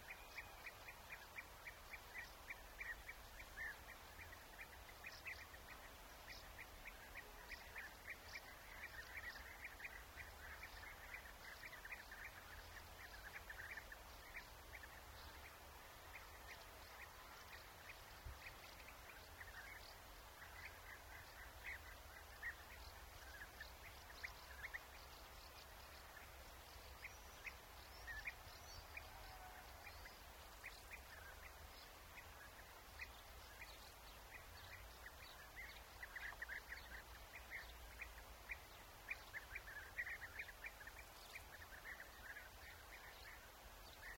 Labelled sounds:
European Bee-eater (Merops apiaster)